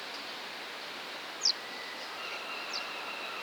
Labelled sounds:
Common House Martin (Delichon urbicum)
- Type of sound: alarm call, call, flight call
- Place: Île-de-Sein, Finistère, Bretagne, France
- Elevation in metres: 0
- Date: 2021-09-26 08:30